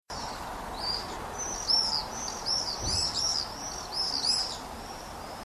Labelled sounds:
Common Swift (Apus apus)
- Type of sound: flight call
- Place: Colina do Sagrado Coração de Jesus, São Vicente (near Braga), Braga, Braga, Portugal
- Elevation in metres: 220
- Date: 2018-05-06 20:12